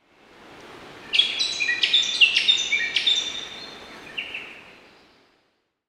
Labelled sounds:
Crescent Honeyeater (Phylidonyris pyrrhopterus)
- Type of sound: song
- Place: Mount Field National Park (near Mount Field), Tasmania, Australia
- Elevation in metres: 460
- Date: 2014-11-20 07:00